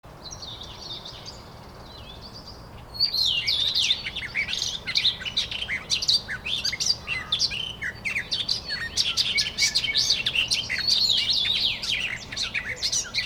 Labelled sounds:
Garden Warbler (Sylvia borin)
- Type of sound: song
- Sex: male
- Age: adult
- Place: Cheboksary, Gorod Cheboksary, Chuvashia, Russian Federation
- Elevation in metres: 150
- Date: 2020-05-18 03:00